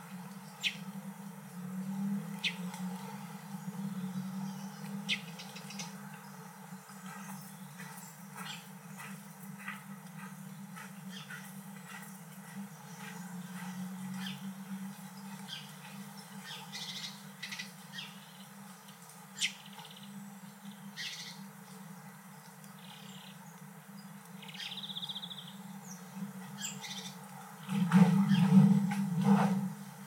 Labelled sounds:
Great Tit (Parus major)
- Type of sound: alarm call